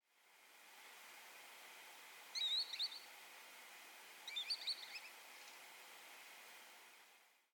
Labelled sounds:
Green Sandpiper (Tringa ochropus)
- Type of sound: nocturnal flight call
- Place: Coulaines, Sarthe, Pays de la Loire, France
- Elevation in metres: 50
- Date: 2021-09-15 04:30